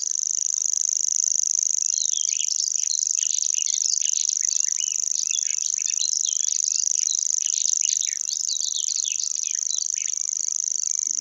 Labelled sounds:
Common Grasshopper Warbler (Locustella naevia)
- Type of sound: song